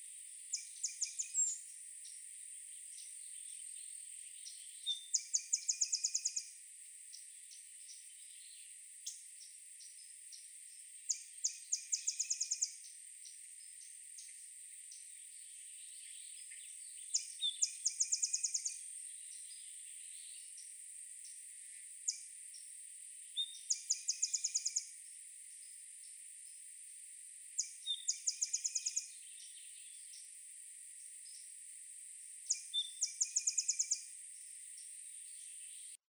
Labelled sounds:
Rufous-winged Sparrow (Peucaea carpalis)
- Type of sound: song